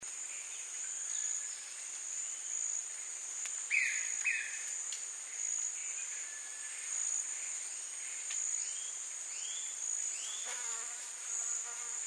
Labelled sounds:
Brownish Twistwing (Cnipodectes subbrunneus)
- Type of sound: song
- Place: PN Jau 2, State of Amazonas, Brazil
- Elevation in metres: 20
- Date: 2015-09-13 15:00
- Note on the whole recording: Natural song from an unseen bird about 2-5m up in understory of terra firme forest. Simultaneously recorded by Bret Whitney